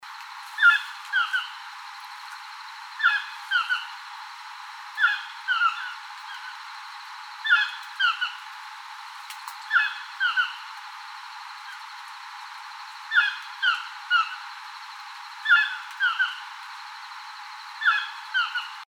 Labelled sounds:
Yellow-throated Toucan (Ramphastos ambiguus)
- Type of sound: song
- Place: Vía Antigua a Neiva, Mirador de los tucanes, Colombia
- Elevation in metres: 1300
- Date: 2019-11-22 15:30